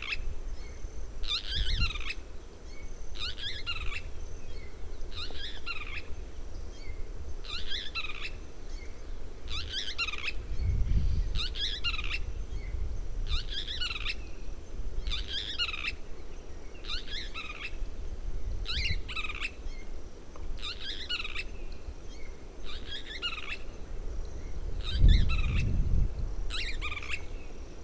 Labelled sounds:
Boat-billed Flycatcher (Megarynchus pitangua)
- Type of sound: song